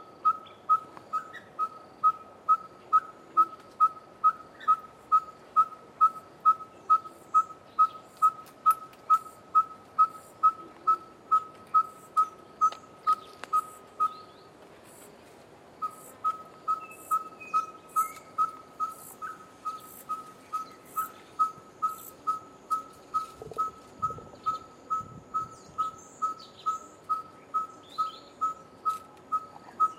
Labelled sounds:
Red-fronted Tinkerbird (Pogoniulus pusillus)
- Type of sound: call